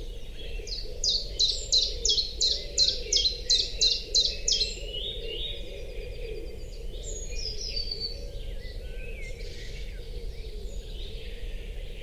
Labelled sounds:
Common Chiffchaff (Phylloscopus collybita)
- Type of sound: song